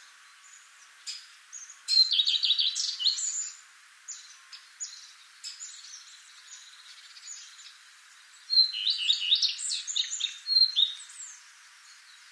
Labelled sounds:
Common Redstart (Phoenicurus phoenicurus)
- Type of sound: Song